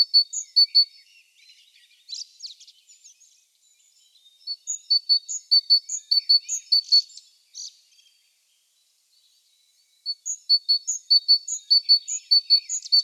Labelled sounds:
Great Tit (Parus major)
- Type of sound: song